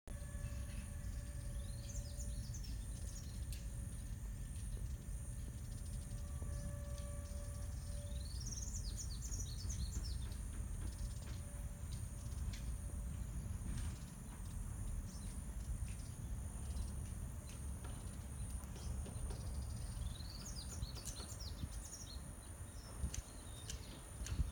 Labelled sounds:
Olive-bellied Sunbird (Cinnyris chloropygius)
- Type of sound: song
- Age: adult
- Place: Mboko, Ouesso, Sangha, Congo (Brazzaville)
- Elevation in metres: 340
- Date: 2016-11-11 15:00
- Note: IFO sawmill at the banks of the Sangha River, a tributary of the Congo, at Mboko: The audio was boosted by +10 dB. Habitat: natural tropical vegetation at the banks of the Sangha. I did not see the bird. However, swallows were feeding as they flew over the river nearby. Loud sounds of the IFO sawmill nearby did not seem to scare away this song bird. James Bradley kindly did the IDs for me. Thank you, Larry at a little village near the bottom end of the Alaska Panhandle